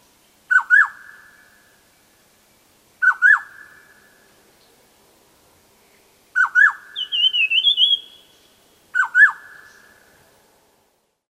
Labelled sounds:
Black-necklaced Scimitar Babbler (Erythrogenys erythrocnemis)
- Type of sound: song